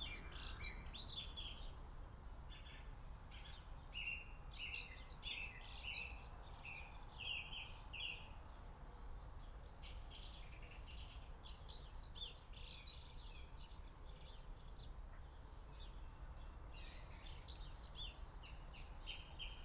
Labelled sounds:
Dunnock (Prunella modularis)